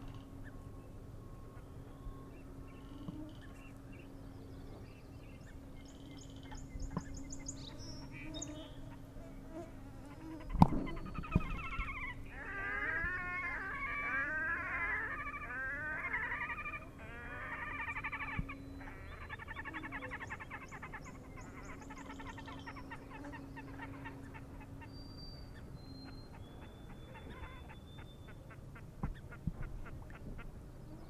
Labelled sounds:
Red-necked Grebe (Podiceps grisegena)
- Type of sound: song